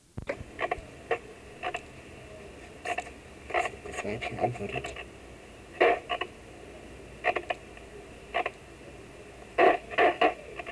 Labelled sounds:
Poecilimon bilgeri
- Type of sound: calling song, female song
- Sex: female, male
- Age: adult
- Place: Antalya, Perge (ca. 15 km nö Antalya) (30° 51' E, 36° 58' N), coll. K.-G. Heller, location: loc_HEL00020, Turkey
- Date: 2000-06-01 19:30
- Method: studio recording
- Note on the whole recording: original filename: POBI0003.wav, a: Weibchen antwortet auf 2 Männchen (in Bat-Detector)